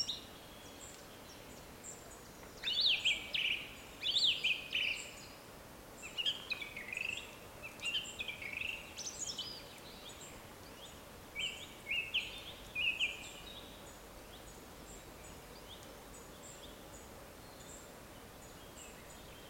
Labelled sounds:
Song Thrush (Turdus philomelos)
- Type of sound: song